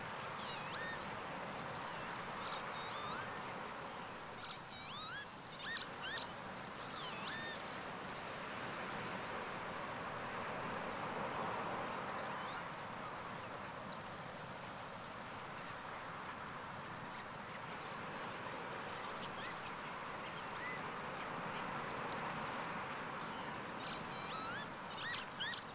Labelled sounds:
Northern Lapwing (Vanellus vanellus)
- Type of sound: nocturnal flight call